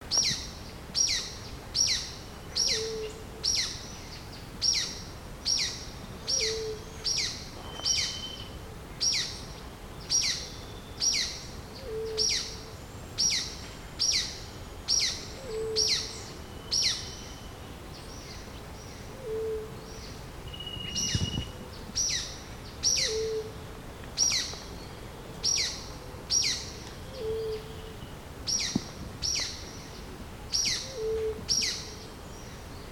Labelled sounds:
Golden-crowned Flycatcher (Myiodynastes chrysocephalus)
- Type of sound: call
- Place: San Lorenzo road, Santa Marta mountains, Magdalena, Colombia
- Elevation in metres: 2200
- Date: 2016-04-05 09:00